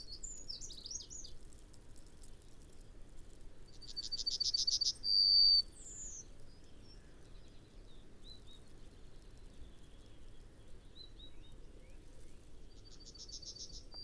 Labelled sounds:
Yellowhammer (Emberiza citrinella)
- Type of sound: song